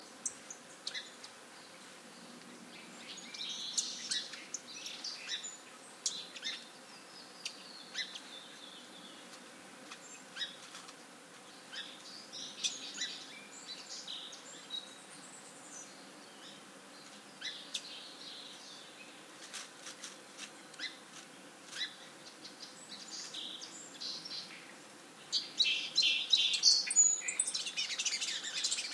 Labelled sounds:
Song Sparrow (Melospiza melodia)
- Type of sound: call, song
- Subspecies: fallax
- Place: Bill Williams River NWR, Arizona, United States
- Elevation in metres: 150
- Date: 2013-02-01 10:30
- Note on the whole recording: A variety of call types from a probable pair, and a few songs. Every sound is Song Sparrow except Canyon Wren songs and a single, high-pitched Abert's Towhee call at :39